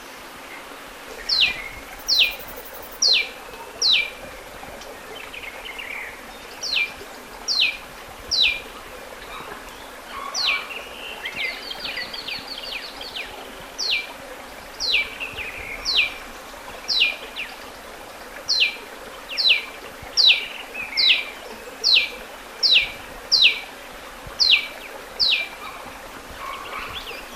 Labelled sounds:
Common Tailorbird (Orthotomus sutorius)
- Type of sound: call
- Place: Arrenga Pool, Nuwara Eliya, Central Province, Sri Lanka
- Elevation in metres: 2200
- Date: 2007-03-11 08:00